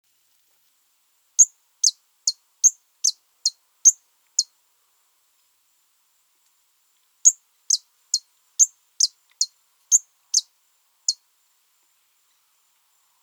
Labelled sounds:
White-vented Violetear (Colibri serrirostris)
- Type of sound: song
- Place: Mucugê, Chapada Diamantina, Bahia, Brazil
- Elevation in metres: 1000
- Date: 2002-07-19 14:38
- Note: campo rupestre beside road to Andaraí